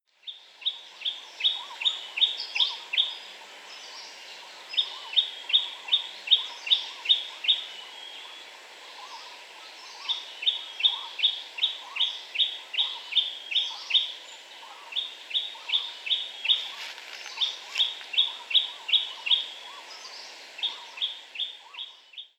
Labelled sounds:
Clicking Shrike-babbler (Pteruthius intermedius)
- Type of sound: song
- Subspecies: intermedius
- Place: Jeep track 2km NE of Sun Ju, Doi Lang, Thailand
- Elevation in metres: 2100
- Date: 2019-02-22 09:51